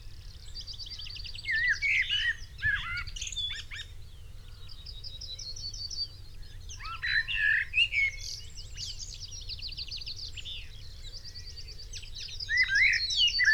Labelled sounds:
Common Blackbird (Turdus merula)